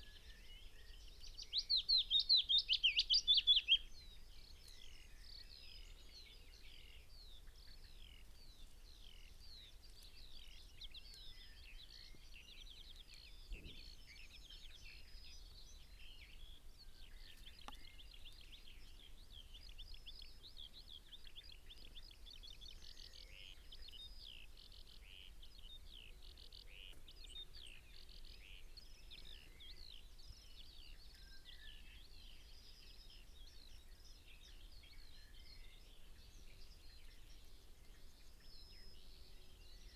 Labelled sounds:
Willow Warbler (Phylloscopus trochilus)
- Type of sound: song